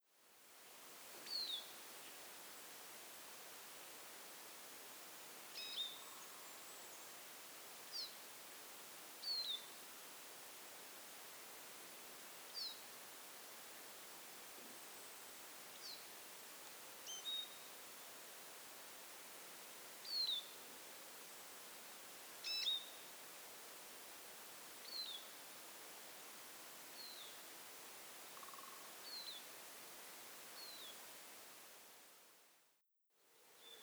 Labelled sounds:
Eurasian Siskin (Spinus spinus)
- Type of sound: flight call, song
- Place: Kanaküla, Saarde Parish, Pärnu maakond, Estonia
- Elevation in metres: 40
- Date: 2020-03-22 09:30
- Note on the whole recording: Large selection of calls recorded from the same point. Includes probably more that 2 different individuals. Represents a good sample of Eurasian Siskin repertoire, despite the quality is far from the best